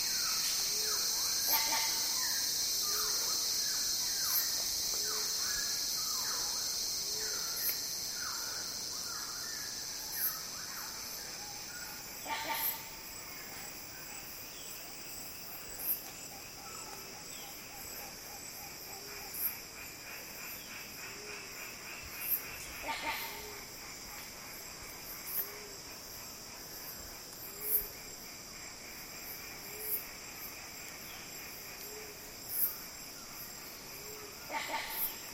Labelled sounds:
Halmahera Paradise-crow (Lycocorax pyrrhopterus)
- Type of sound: alarm call
- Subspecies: morotensis
- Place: East Morotai, Morotai Island, North Maluku, Indonesia
- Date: 2014-06-30 11:20
- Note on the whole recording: Typical double-note alarm call